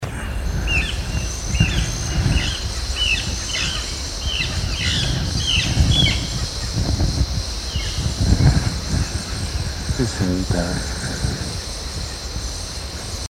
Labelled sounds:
Song Parrot (Geoffroyus heteroclitus)
- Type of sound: flight call
- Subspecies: heteroclitus
- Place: Mt Austen, Guadalcanal, Solomon Islands
- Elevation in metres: 360
- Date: 2006-12-12 07:45
- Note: Tape ref. A 271